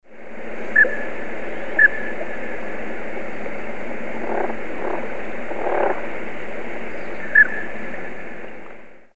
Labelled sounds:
Yellow-billed Pintail (Anas georgica)
- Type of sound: call
- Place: PN Lago Puelo, Chubut, Argentina